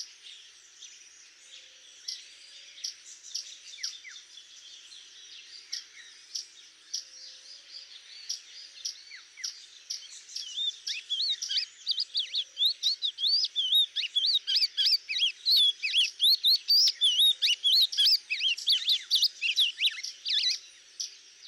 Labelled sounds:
Wing-barred Seedeater (Sporophila americana)
- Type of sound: song